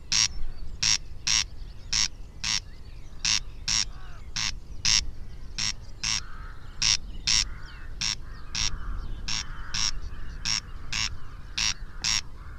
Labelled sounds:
Corn Crake (Crex crex)
- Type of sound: song